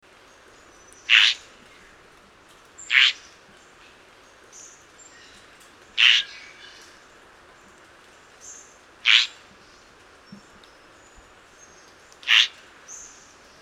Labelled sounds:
Golden Bowerbird (Prionodura newtoniana)
- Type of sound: call
- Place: Mount Hypipamee National Park, Queensland, Australia
- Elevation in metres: 1000
- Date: 2015-12-28 08:40
- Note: calls in response to playback from a male perched low in tall, dense rainforest